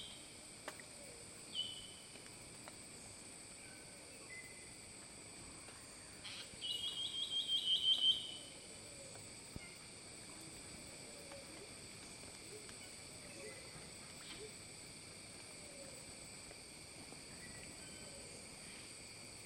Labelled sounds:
Frilled Monarch (Arses telescopthalmus)
- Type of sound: call